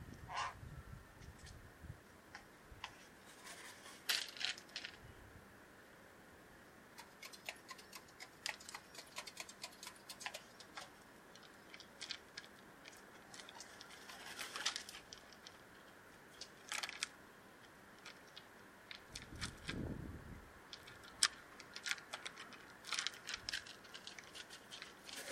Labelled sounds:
Hooded Crow (Corvus cornix)
- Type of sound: call, subsong
- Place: Berlin-Kreuzberg, Germany
- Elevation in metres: 40
- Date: 2022-07-26 07:57